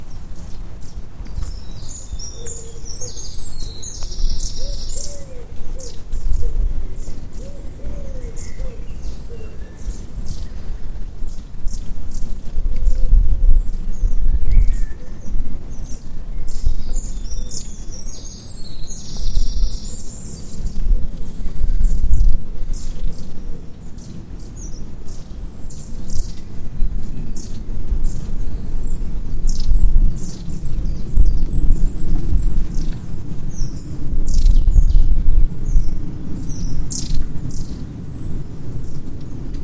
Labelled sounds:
Long-tailed Tit (Aegithalos caudatus)
- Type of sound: song
- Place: Woluwe-Saint-Pierre, Bruxelles, Belgium
- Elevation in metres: 50
- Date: 2015-06-14 09:15